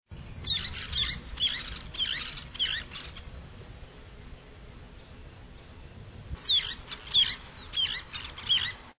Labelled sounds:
Boat-billed Flycatcher (Megarynchus pitangua)
- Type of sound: call, song
- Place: Estancia Golondrina, Presidente Hayes, Paraguay
- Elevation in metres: 70
- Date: 2002-11-03 08:00